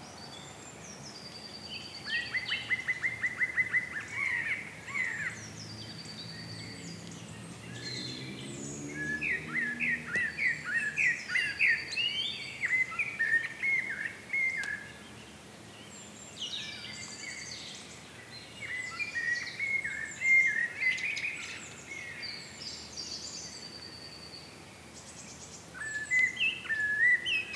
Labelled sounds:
Common Blackbird (Turdus merula)